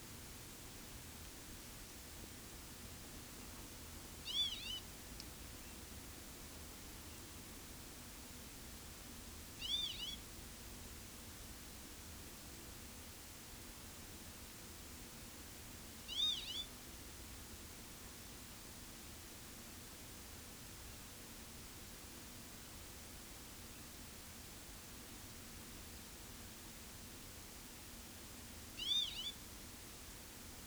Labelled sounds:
Northern Lapwing (Vanellus vanellus)
- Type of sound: call